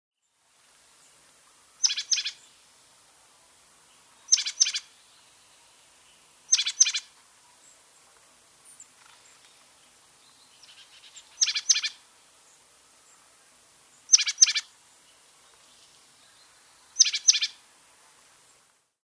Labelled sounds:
Oak Titmouse (Baeolophus inornatus)
- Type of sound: call
- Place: Mother Grundy Truck Trail, Jamul, San Diego County, California, United States
- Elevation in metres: 800
- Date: 2022-03-18 08:23